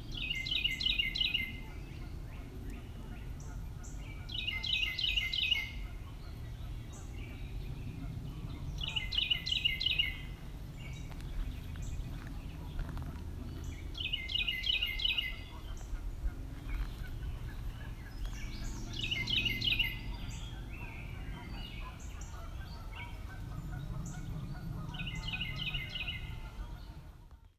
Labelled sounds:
Carolina Wren (Thryothorus ludovicianus)
- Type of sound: song